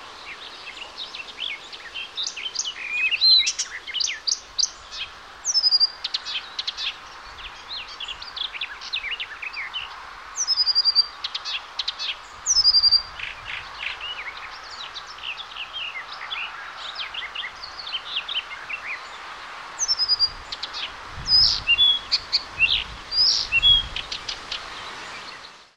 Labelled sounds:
Blyth's Reed Warbler (Acrocephalus dumetorum)
- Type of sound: song